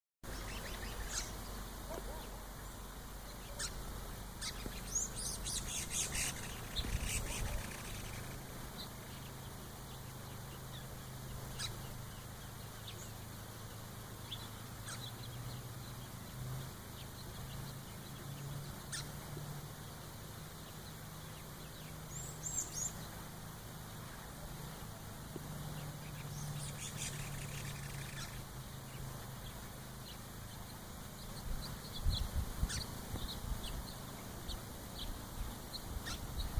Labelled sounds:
Canyon Towhee (Melozone fusca)
- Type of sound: call
- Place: Silver City, Grant County, New Mexico, United States
- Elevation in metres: 1800
- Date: 2015-09-22 13:00
- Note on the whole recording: Call notes and three squeal duets/greeting calls, such calls sound like they were performed by only one individual however. Recording amplified